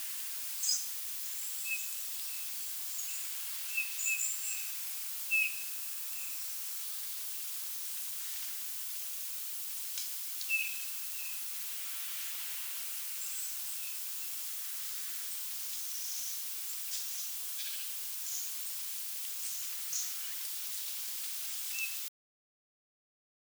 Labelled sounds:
Eurasian Bullfinch (Pyrrhula pyrrhula)